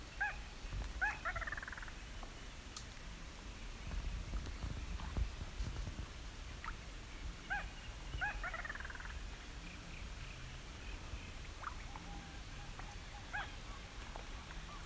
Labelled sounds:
Little Crake (Zapornia parva)
- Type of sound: song